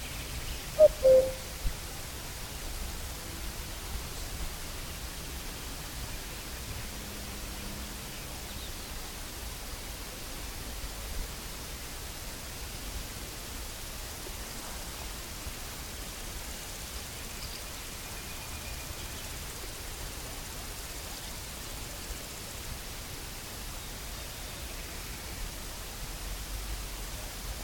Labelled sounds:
Common Cuckoo (Cuculus canorus)
- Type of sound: song